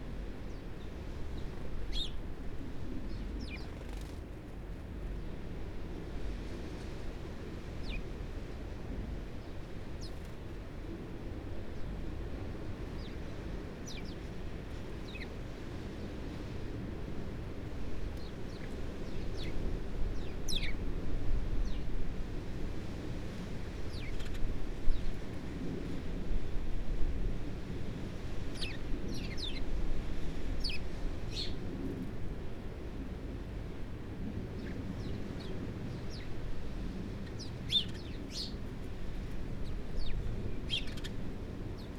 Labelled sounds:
House Sparrow (Passer domesticus)
- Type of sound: call